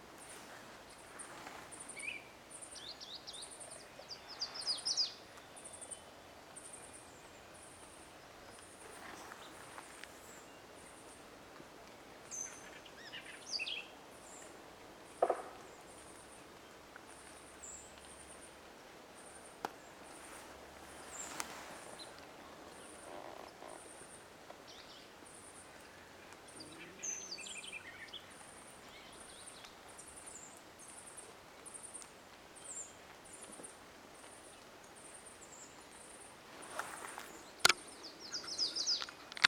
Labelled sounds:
Pale-billed Woodpecker (Campephilus guatemalensis)
- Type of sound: drumming